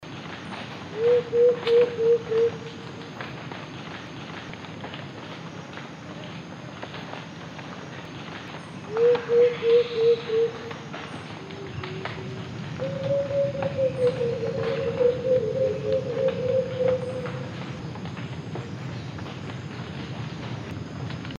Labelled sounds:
Bay Coucal (Centropus celebensis)
- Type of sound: call
- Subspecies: celebensis
- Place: Tambun, West Dumoga, North Sulawesi, Indonesia
- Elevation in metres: 160
- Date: 2014-08-17 08:26